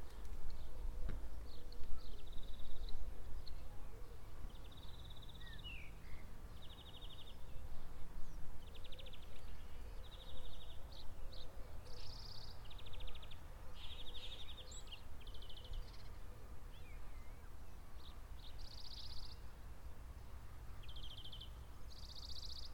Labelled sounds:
European Greenfinch (Chloris chloris)
- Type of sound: song